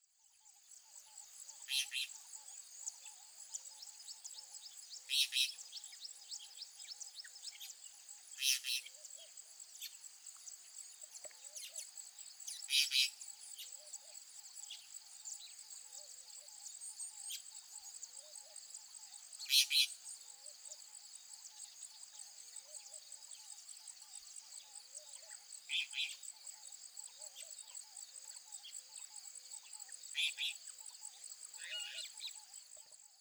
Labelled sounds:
Yellow-billed Shrike (Corvinella corvina)
- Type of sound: call
- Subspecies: corvina
- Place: Lagune de Somone (Nguekokhe), Senegal
- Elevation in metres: 0
- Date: 2017-10-10 08:00